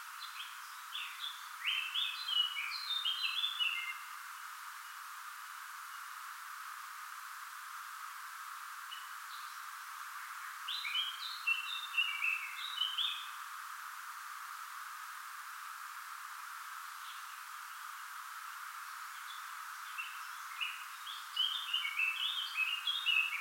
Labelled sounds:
Eurasian Blackcap (Sylvia atricapilla)
- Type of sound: song